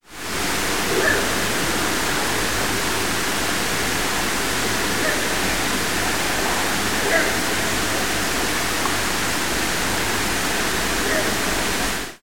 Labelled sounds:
Ural Owl (Strix uralensis)
- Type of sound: alarm call, call
- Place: Gavel, Rimbo, Uppland, Sweden
- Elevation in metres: 30
- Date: 2020-02-14 04:00
- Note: Strix aluco, Strix uralensis, Aegolius funereus and Vulpes vulpes heard in the vicinity, but it doesn't have to be one of those